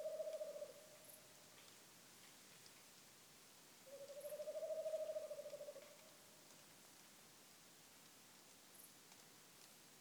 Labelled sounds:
Tawny Owl (Strix aluco)
- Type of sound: song